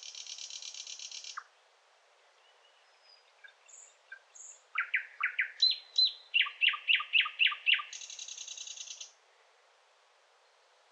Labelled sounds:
Thrush Nightingale (Luscinia luscinia)
- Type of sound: song